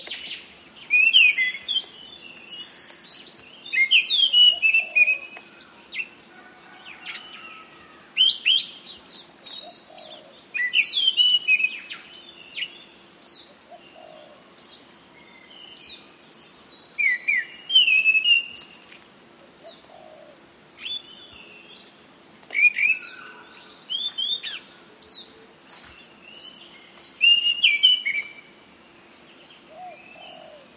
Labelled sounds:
Orange-sided Thrush (Geokichla peronii)
- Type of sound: imitation, song
- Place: Daurendale, Roti island, Nusa Tenggara, Indonesia
- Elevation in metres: 50
- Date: 2004-12-19 09:00
- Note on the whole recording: Probably same race as Timor